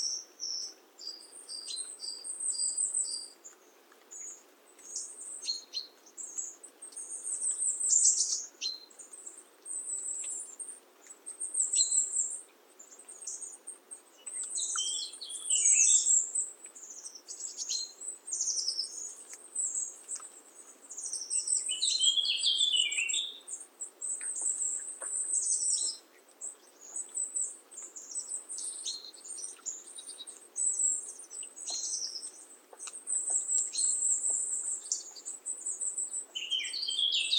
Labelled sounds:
Common Firecrest (Regulus ignicapilla)